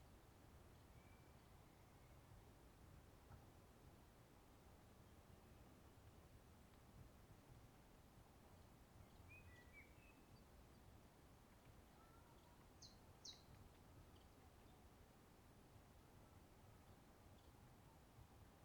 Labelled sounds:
Common Chiffchaff (Phylloscopus collybita)